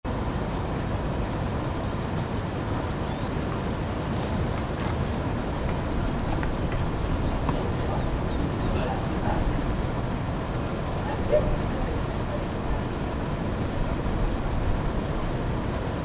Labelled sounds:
Atlantic Canary (Serinus canaria)
- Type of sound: song
- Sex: male
- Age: adult
- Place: Seixal, Madeira, Portugal
- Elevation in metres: 70
- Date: 2022-04-10 18:08
- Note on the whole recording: habitat village recording device: Sony PCM A10 no filtering